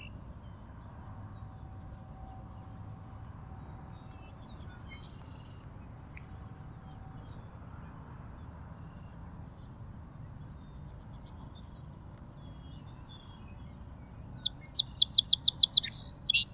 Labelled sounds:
Song Sparrow (Melospiza melodia)
- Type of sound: song